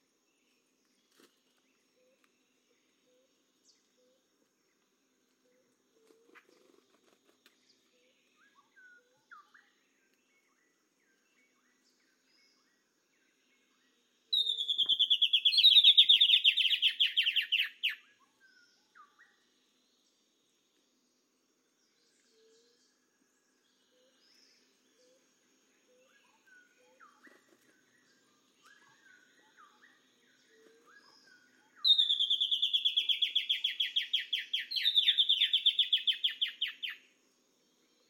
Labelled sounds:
White-bellied Antbird (Myrmeciza longipes)
- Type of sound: song